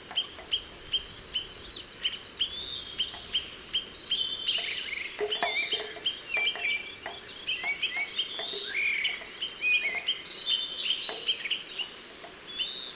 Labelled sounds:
White-throated Thrush (Turdus assimilis)
- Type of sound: song